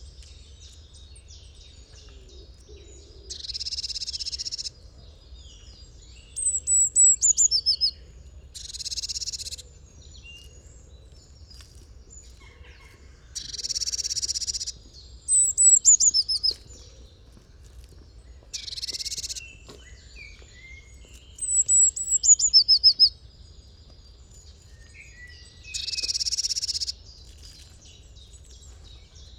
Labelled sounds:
Eurasian Blue Tit (Cyanistes caeruleus)
- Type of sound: call